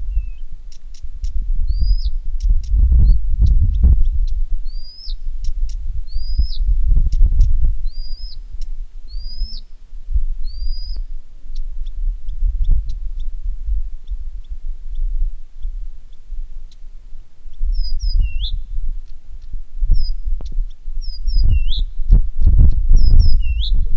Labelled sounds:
Blyth's Reed Warbler (Acrocephalus dumetorum)
- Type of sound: song